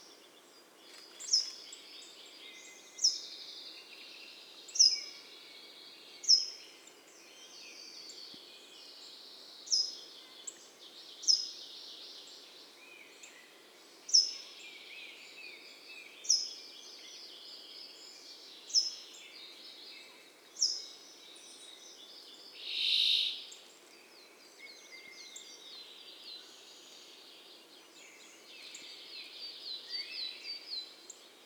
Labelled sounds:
Brambling (Fringilla montifringilla)